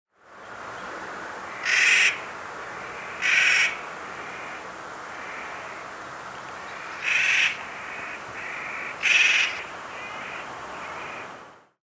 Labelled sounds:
Clark's Nutcracker (Nucifraga columbiana)
- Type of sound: call
- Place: Grand Teton National Park, Lupine Meadows Trail, Teton County, Wyoming, United States
- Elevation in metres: 2100
- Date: 2015-06-01 13:41